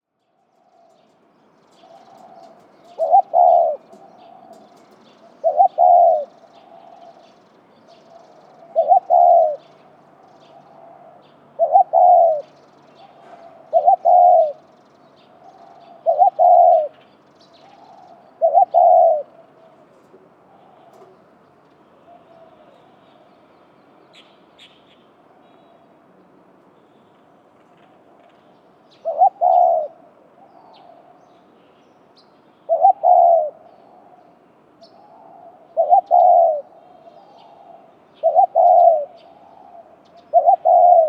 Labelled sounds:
Spotted Dove (Spilopelia chinensis)
- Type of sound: song
- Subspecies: chinensis
- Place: Tianlin Community, Shanghai, China
- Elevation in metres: 10
- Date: 2023-03-15 07:19